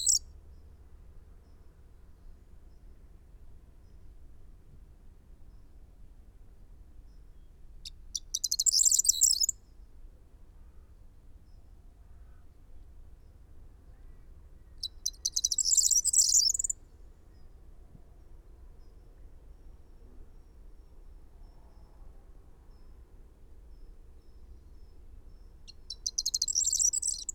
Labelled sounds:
Corn Bunting (Emberiza calandra)
- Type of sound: call